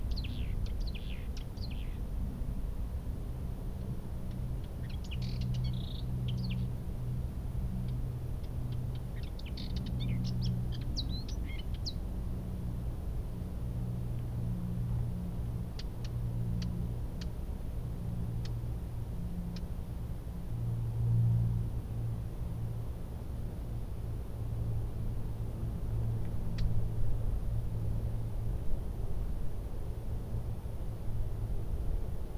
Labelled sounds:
Subalpine Warbler (Sylvia cantillans)
- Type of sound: alarm call, call, song
- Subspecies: cantillans
- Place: Rovereto, Provincia di Trento, Trentino-Alto Adige, Italy
- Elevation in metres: 750
- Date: 2017-05-26 12:40